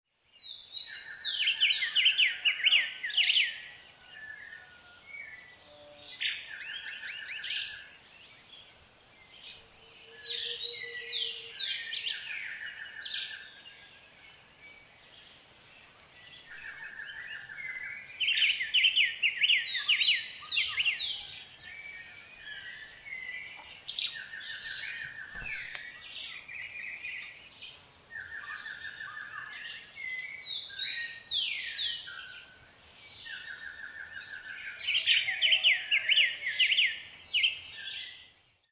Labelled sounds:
Diademed Tanager (Stephanophorus diadematus)
- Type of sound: song
- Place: São José dos Pinhais, São José dos Pinhais, Paraná, Brazil
- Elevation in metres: 950
- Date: 2014-12-11 07:00